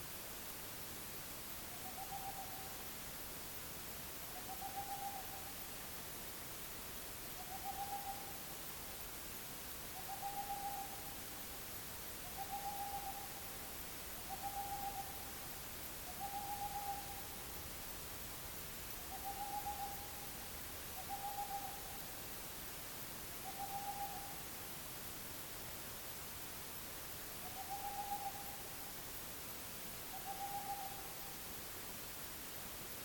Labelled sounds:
Boreal Owl (Aegolius funereus)
- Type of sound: song